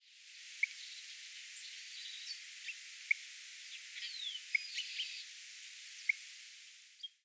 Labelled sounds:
Fire-eyed Diucon (Pyrope pyrope)
- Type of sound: call
- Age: adult
- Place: Cerro Manquehue, Chile
- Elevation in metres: 1500
- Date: 2020-09-15 11:30